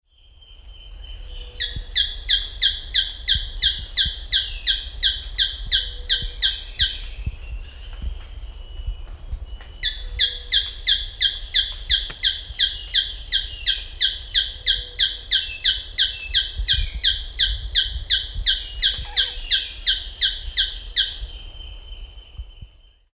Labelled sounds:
Western Woodhaunter (Automolus virgatus)
- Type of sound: song
- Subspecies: assimilis
- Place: Esmeraldas: Playa de Oro, village and vicinity, Río Santiago, Ecuador
- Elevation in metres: 60
- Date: 1996-06-20